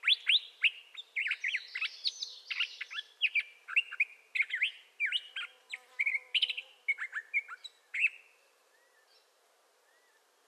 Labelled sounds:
Curve-billed Thrasher (Toxostoma curvirostre)